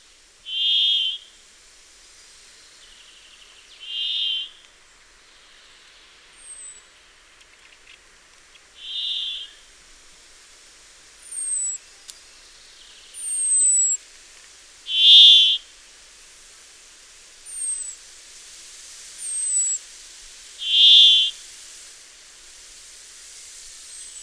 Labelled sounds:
Brambling (Fringilla montifringilla)